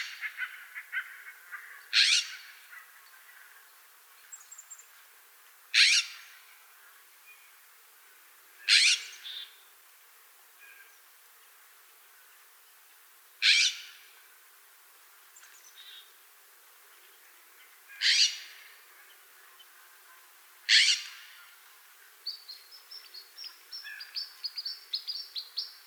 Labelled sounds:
California Scrub Jay (Aphelocoma californica)
- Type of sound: call